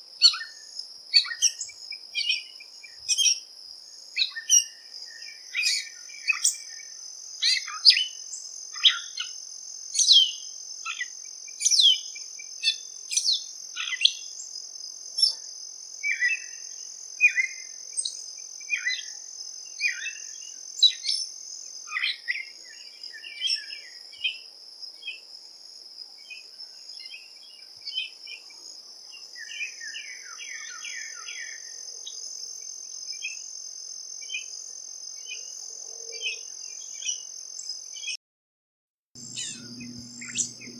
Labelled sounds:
Grey Catbird (Dumetella carolinensis)
- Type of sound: song